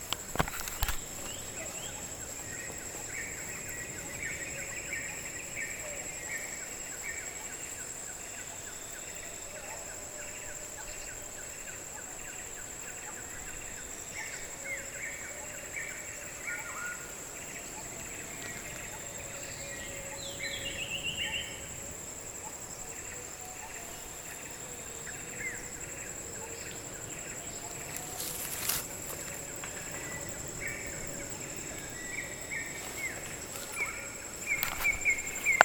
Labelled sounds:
Dark-throated Oriole (Oriolus xanthonotus)
- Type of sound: call
- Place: Meru Betiri National Park Java, Indonesia
- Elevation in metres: 10
- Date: 2017-09-08 11:30